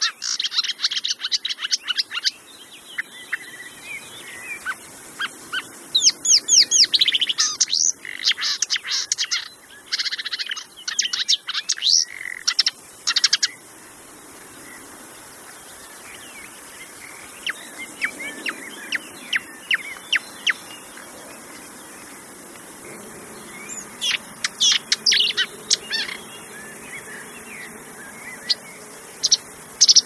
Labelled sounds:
Marsh Warbler (Acrocephalus palustris)
- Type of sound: song